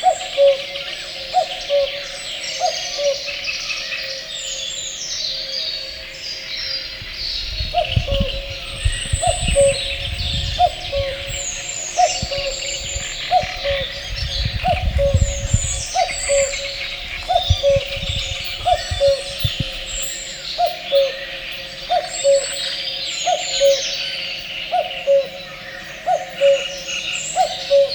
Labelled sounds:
Common Cuckoo (Cuculus canorus)
- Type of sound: call